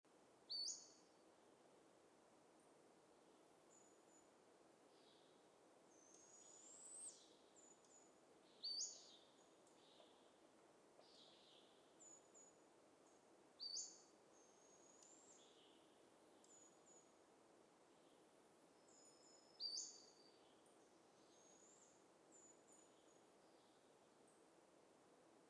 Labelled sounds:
Pacific-slope Flycatcher (Empidonax difficilis)
- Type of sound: call
- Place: Skamania County, Washington, United States
- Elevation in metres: 1000
- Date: 2017-06-28 20:45
- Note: Thanks, Michael Medina, for ID'ing ID this bird as a Pacific-slope Flycatcher. Original post: Hello, People Who Are Much More Knowledgeable Than I, I have a few birds I'd like to identify, but I'll start with just one: the first loud, clear, two-note "pu-weet!" in this recording. It's repeated three more times, but gets buried in a jumble of Nighthawk and another bird I need ID'd: that long, rising wheezy note at 0:5.8 (I have a better recording of that I'll upload later). Location: Gifford Pinchot National Forest, western slopes of Mt. Adams, Skamania County, WA, USA Habitat: coniferous slope of Mt Adams, dense and tall mixed stand of Grand Fir and Douglas Fir You're help is much appreciated and I hope to know what I'm listening to someday soon... -thanks! -andy